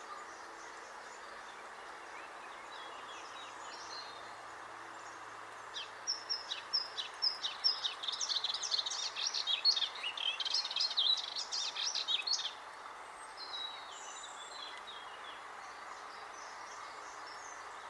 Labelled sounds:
Melodious Warbler (Hippolais polyglotta)